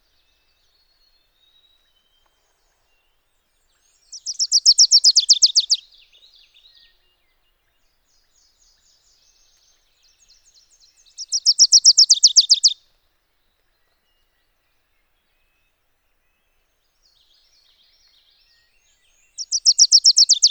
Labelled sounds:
Wilson's Warbler (Cardellina pusilla)
- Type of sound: song